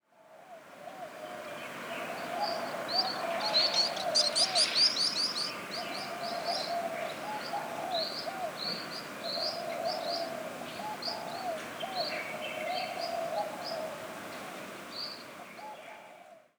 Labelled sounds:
White-rumped Munia (Lonchura striata)
- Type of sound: call, flight call
- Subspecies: swinhoei
- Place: Tianlin Community, Shanghai, China
- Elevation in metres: 10
- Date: 2022-12-14 08:22